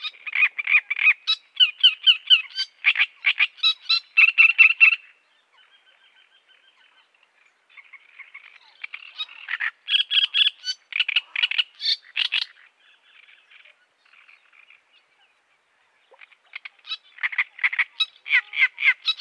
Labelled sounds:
Great Reed Warbler (Acrocephalus arundinaceus)
- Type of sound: song